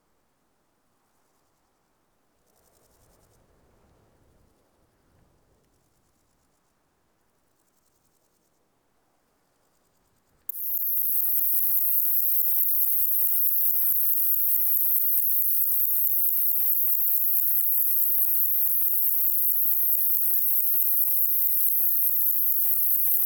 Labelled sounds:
Fat-bellied Saddle Bush-cricket (Pycnogaster jugicola)